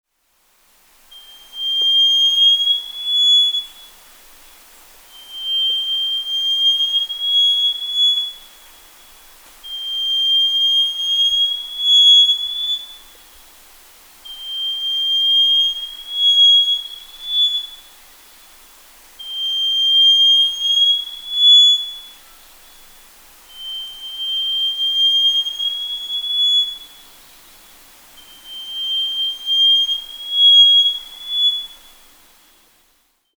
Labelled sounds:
Black-and-gold Cotinga (Lipaugus ater)
- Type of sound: canto
- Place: Morro do Chapeu de Bruxa, Brazil
- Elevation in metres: 1490
- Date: 2019-06-10 11:25